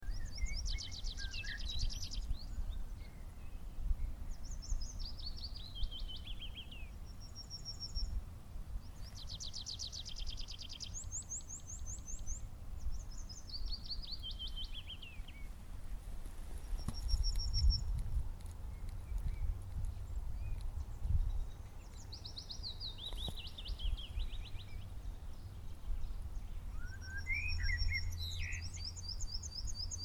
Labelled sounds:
Tree Pipit (Anthus trivialis)
- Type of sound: song
- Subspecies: trivialis
- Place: Vesancy, Ain, France
- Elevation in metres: 700
- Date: 2008-05-07 09:15